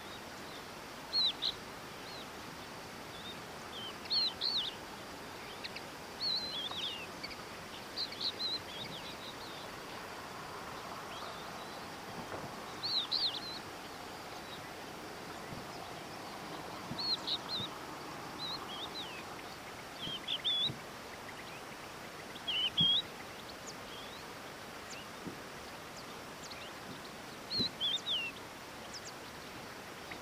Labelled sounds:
Crested Lark (Galerida cristata)